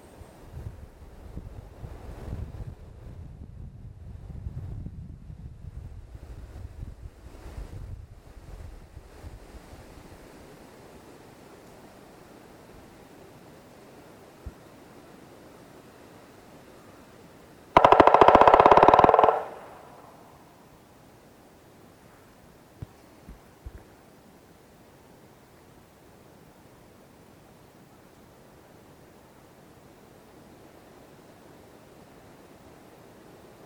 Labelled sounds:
White-backed Woodpecker (Dendrocopos leucotos)
- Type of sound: drumming